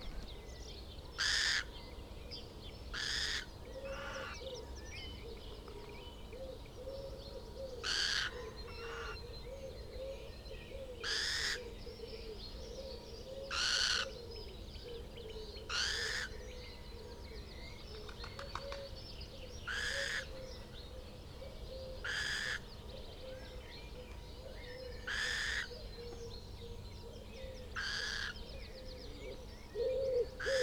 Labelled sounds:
Little Owl (Athene noctua)
- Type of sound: call